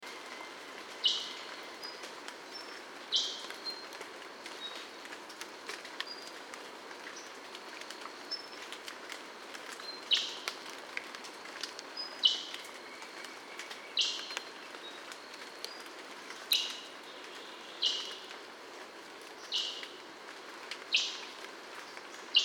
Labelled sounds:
Lesser Melampitta (Melampitta lugubris)
- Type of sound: song
- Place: Arfak Mountains, Vogelkop, Papua, Indonesia
- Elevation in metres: 1400
- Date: 2014-12-23 06:49